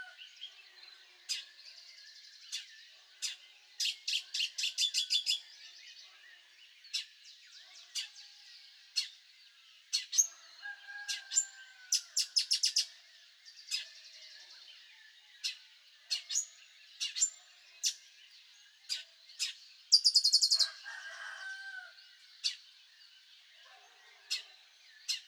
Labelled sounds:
White-throated Towhee (Melozone albicollis)
- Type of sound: song